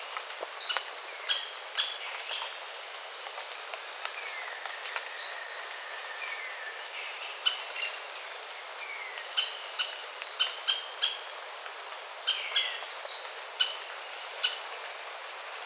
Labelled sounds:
Grey-capped Flycatcher (Myiozetetes granadensis)
- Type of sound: call
- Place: Cocha Cashu Biological Station, Manu National Park, Peru
- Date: 2001-09-25
- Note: series of call notes. Habitat: Evergreen lowland forest, Flood plain forest. Ref: CC11A441